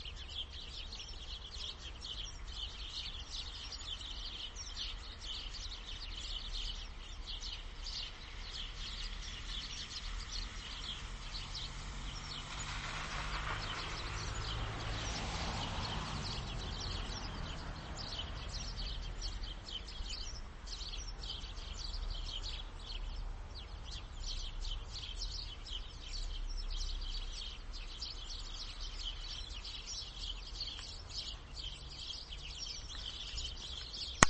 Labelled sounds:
House Sparrow (Passer domesticus)
- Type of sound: call
- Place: Kowalski Leszek. Usługi transportowe (near Kęty), Powiat oświęcimski, Małopolskie, Poland
- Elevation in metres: 280
- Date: 2021-02-10 13:32